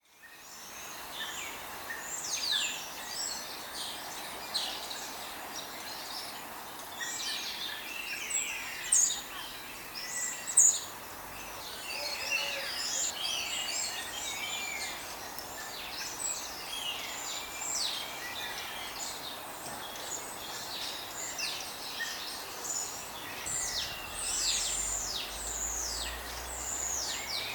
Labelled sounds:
Spotless Starling (Sturnus unicolor)
- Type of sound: song, flock
- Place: Rua Francisco Pereira Coutinho, São Vicente, Braga, Portugal
- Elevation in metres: 200
- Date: 2022-02-22 11:40